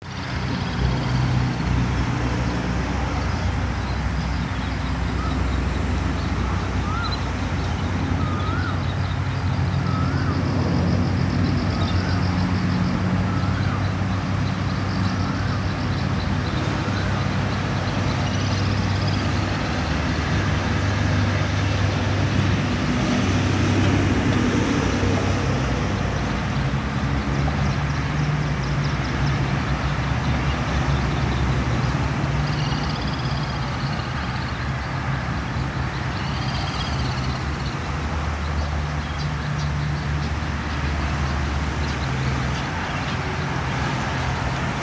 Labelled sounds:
Little Grebe (Tachybaptus ruficollis)
- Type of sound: call
- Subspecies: albescens
- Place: Tambon Lahan, Amphoe Bang Bua Thong, Chang Wat Nonthaburi, Thailand
- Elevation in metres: 0
- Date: 2018-02-04 12:30
- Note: Birds called while chasing each other, possibly courtship